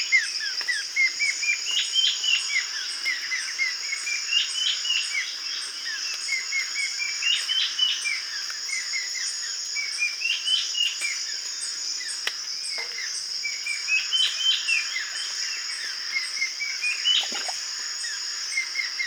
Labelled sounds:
Amazonian Streaked Antwren (Myrmotherula multostriata)
- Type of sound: call